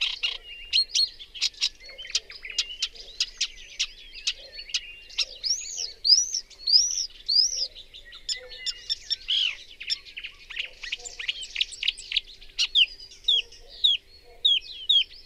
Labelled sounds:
Marsh Warbler (Acrocephalus palustris)
- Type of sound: song